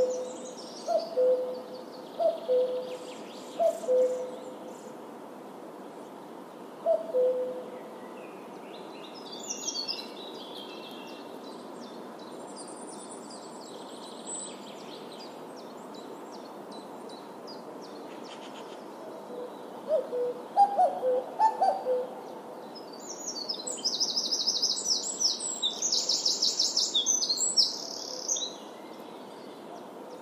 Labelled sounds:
Common Cuckoo (Cuculus canorus)